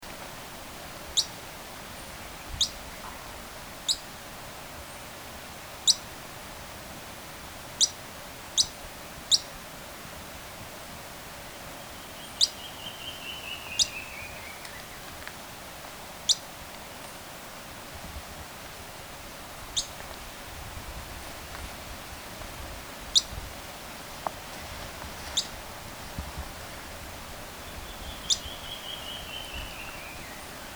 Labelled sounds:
Bahia Tyrannulet (Phylloscartes beckeri)
- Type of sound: call
- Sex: male
- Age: adult
- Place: Iguaí, Bahia, Brazil
- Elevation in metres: 950
- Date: 2022-09-18 06:30